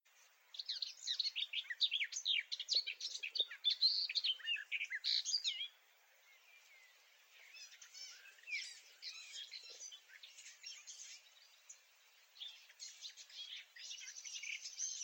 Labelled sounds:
Garden Warbler (Sylvia borin)
- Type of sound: song
- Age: adult
- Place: Ludwigsburg (near Schwieberdingen), Stuttgart, Baden-Württemberg, Germany
- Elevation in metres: 280
- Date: 2021-07-11 13:00